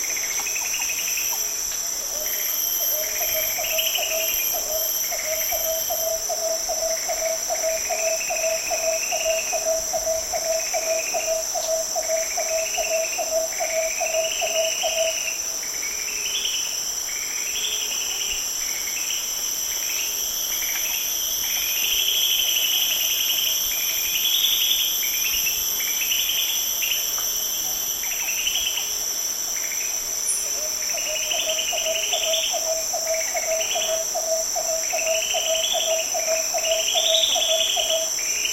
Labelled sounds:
Golden-whiskered Barbet (Psilopogon chrysopogon)
- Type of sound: call
- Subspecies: chrysopsis
- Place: Paya Maga, Sarawak, Borneo, Malaysia
- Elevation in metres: 1200
- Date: 2014-11-01 10:00